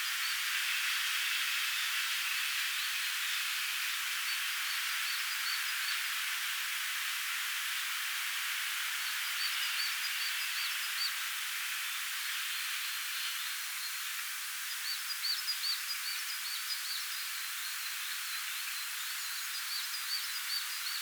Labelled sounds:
Coal Tit (Periparus ater)
- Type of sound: song